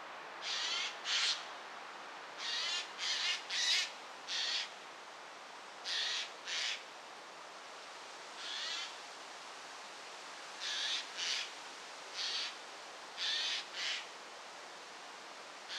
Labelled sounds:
Eurasian Jay (Garrulus glandarius)
- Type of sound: call